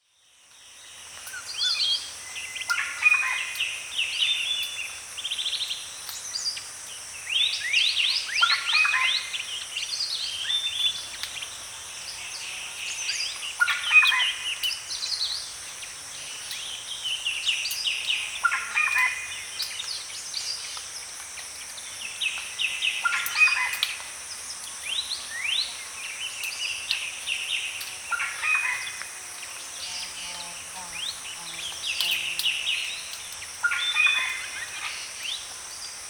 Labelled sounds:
Grey Treepie (Dendrocitta formosae)
- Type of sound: song
- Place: Doi Pha Hom Pok, Thailand
- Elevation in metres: 1200
- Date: 2016-03-04 09:00